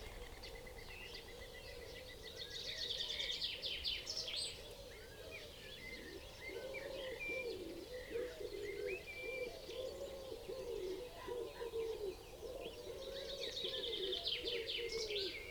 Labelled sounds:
Common Wood Pigeon (Columba palumbus)
- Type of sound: call